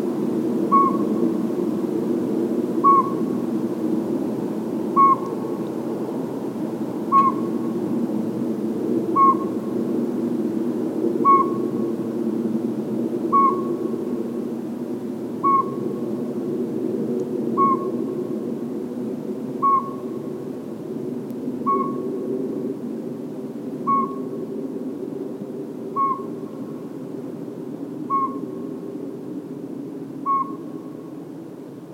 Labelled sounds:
Northern Pygmy Owl (Glaucidium californicum)
- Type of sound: song